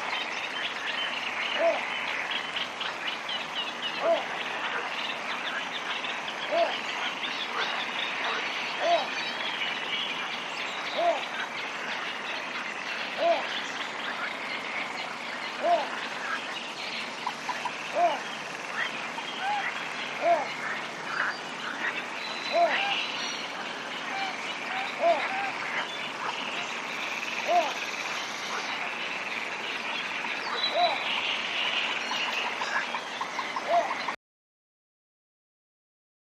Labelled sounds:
Little Bittern (Ixobrychus minutus)
- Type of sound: song